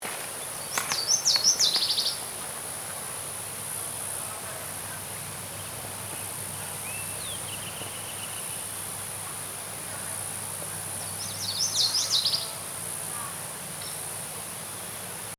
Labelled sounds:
Nashville Warbler (Leiothlypis ruficapilla)
- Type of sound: song
- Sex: male
- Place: Mount Tallac Trail, El Dorado County, California, United States
- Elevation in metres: 2100
- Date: 2017-06-30 12:00
- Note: About 40' away in low branches of a Jeffrey pine. Amplified and high pass filter with Audacity